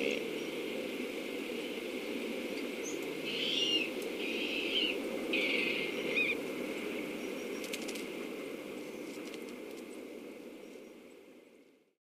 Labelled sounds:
Water Rail (Rallus aquaticus)
- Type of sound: call